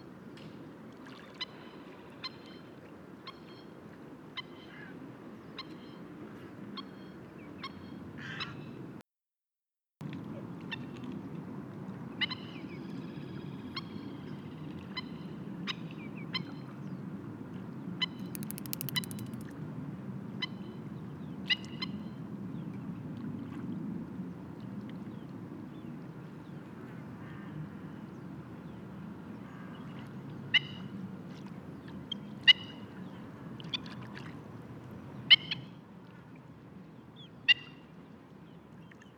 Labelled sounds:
Black-winged Stilt (Himantopus himantopus)
- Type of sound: call